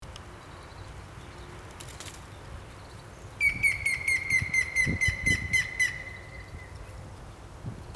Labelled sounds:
Grey-headed Woodpecker (Picus canus)
- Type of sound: call
- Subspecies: jessoensis
- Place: Wafangdian, Dalian, Liaoning, China
- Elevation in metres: 15
- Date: 2015-03-19 16:30